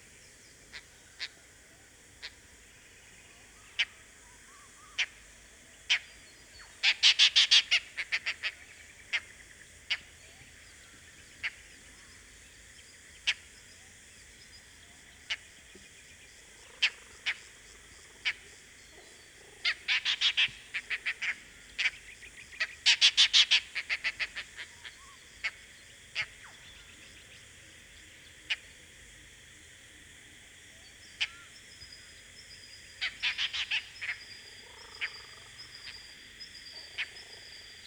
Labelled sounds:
Oriental Dollarbird (Eurystomus orientalis)
- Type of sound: call